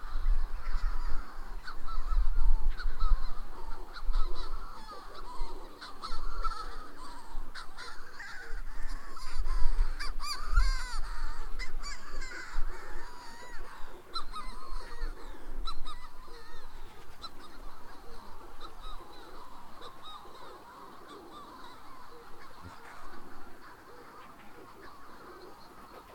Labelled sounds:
Manx Shearwater (Puffinus puffinus)